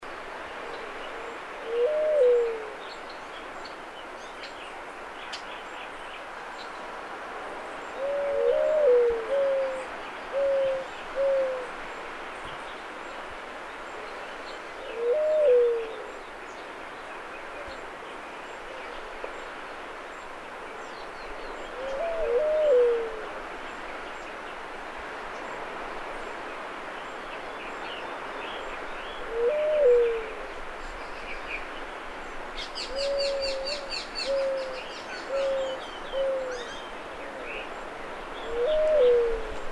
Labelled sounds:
Zenaida Dove (Zenaida aurita)
- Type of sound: song
- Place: Grenadines, St Vincent & Grenadines
- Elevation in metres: 10
- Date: 2017-02-21 06:55